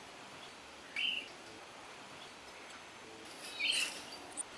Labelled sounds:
Short-crested Flycatcher (Myiarchus ferox)
- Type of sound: call
- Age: adult
- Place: Cristianópolis, Fazenda Marco Polo - Goiás, Brazil
- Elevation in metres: 800
- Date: 2022-07-09 7:14